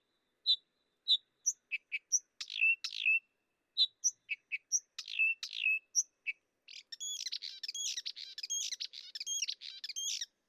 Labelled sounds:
Blyth's Reed Warbler (Acrocephalus dumetorum)
- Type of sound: song